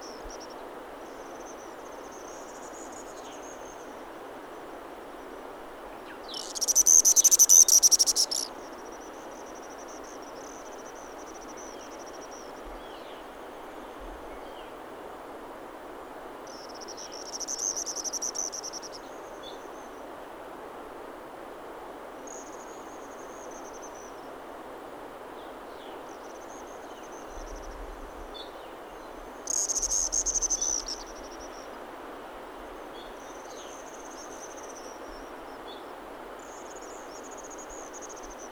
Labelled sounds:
Andean Swift (Aeronautes andecolus)
- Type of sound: call